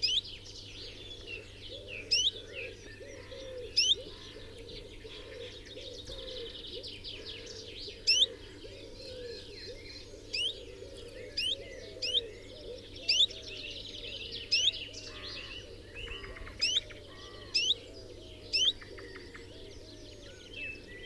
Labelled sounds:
Common Chiffchaff (Phylloscopus collybita)
- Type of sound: call